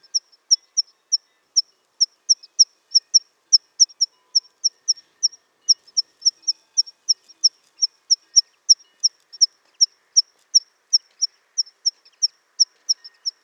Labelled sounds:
Water Pipit (Anthus spinoletta)
- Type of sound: alarm call
- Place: Le Reposoir, Haute-Savoie, Auvergne-Rhône-Alpes, France
- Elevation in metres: 1800
- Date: 2020-06-06 17:00